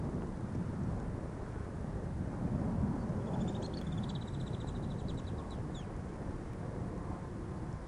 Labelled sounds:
Alpine Swift (Tachymarptis melba)
- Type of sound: flight call
- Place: Hochfläche östlich Hochdorf an der Enz bei Ludwigsburg, Baden-Württemberg, Germany
- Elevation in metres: 340
- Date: 2020-08-20 10:36
- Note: Eine Gruppe aus 29 Vögeln fliegt langsam und oft kreisend nach Südsüdwest